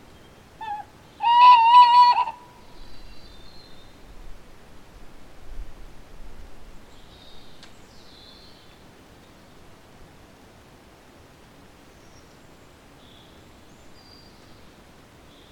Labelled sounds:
Tawny Owl (Strix aluco)
- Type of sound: song